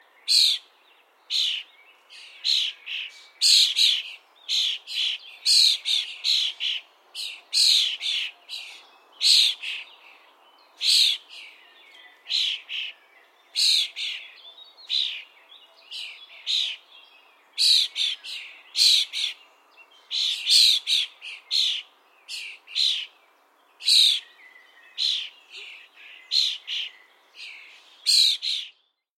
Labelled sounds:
Common Starling (Sturnus vulgaris)
- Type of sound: call
- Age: juvenile
- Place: La Sauge LNM (near Cudrefin), Broye-Vully, Vaud, Switzerland
- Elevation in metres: 440
- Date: 2016-05-10 16:00